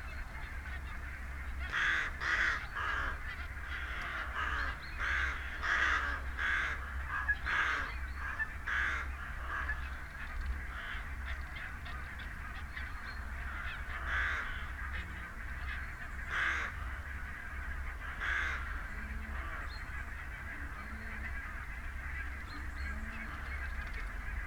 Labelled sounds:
Rook (Corvus frugilegus)